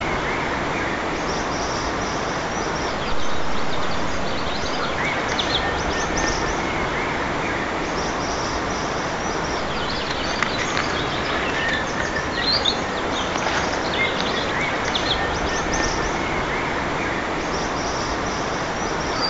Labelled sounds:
Rosy Minivet (Pericrocotus roseus)
- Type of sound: call
- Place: Sapa, Vietnam
- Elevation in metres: 1600
- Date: 2009-04-06 13:30